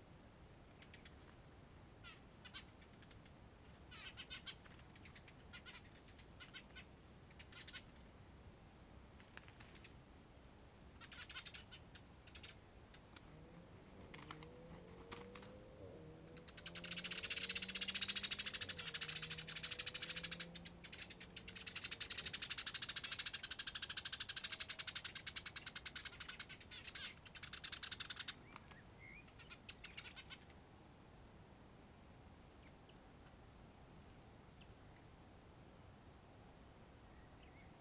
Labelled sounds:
Eurasian Tree Sparrow (Passer montanus)